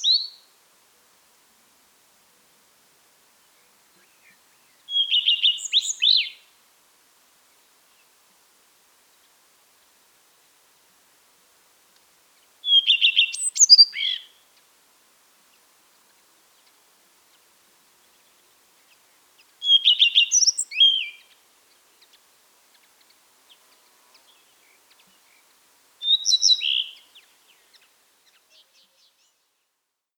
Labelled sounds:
Common Redstart (Phoenicurus phoenicurus)
- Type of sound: song